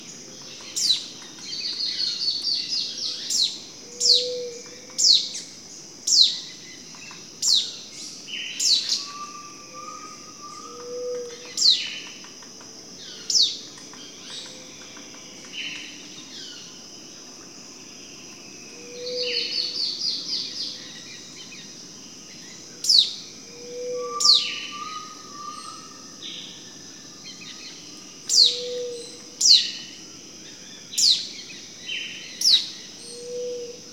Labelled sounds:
Black-throated Antbird (Myrmophylax atrothorax)
- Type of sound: call
- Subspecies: melanura
- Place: Hamburgo, Riberalta, Beni, Bolivia
- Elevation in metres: 130
- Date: 2018-07-22 08:30